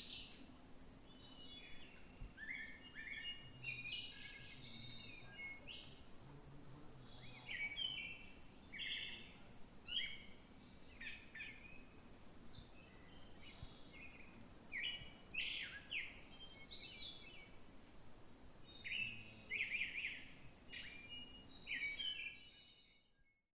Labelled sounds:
Black Thrush (Turdus infuscatus)
- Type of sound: song